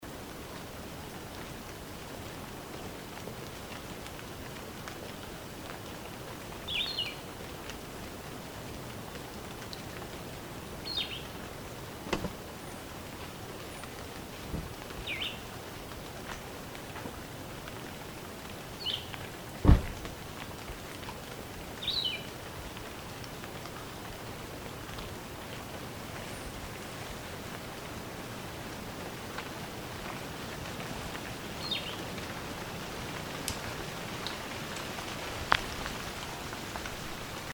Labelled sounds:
Andean Solitaire (Myadestes ralloides)
- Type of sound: song
- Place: Municipio El Calvario (Meta), Colombia
- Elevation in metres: 2100
- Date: 2012-03-03 07:59